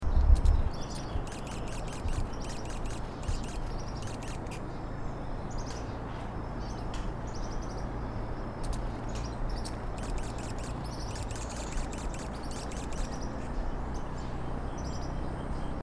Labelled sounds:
Blue-tailed Emerald (Chlorostilbon mellisugus)
- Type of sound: song
- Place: Casa Upano, Macas, Morona-Santiago, Ecuador
- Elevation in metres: 980
- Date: 2012-07-06 08:32
- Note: Song from a male, garden habitat